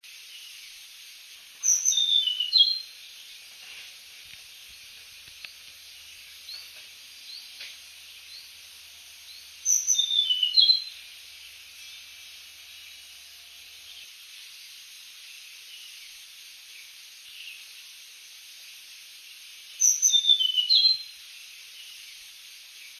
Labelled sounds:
Hainan Blue Flycatcher (Cyornis hainanus)
- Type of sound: song
- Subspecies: hainanus
- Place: Longdong GuangZhou, China
- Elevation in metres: 30
- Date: 2009-05-01 10:00